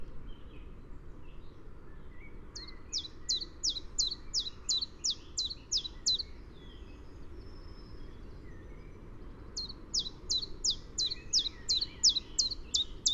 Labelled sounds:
Common Chiffchaff (Phylloscopus collybita)
- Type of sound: song
- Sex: male
- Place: Ryedale District (near Helperthorpe), North Yorkshire, England, United Kingdom
- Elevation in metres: 80
- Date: 2014-04-08 07:17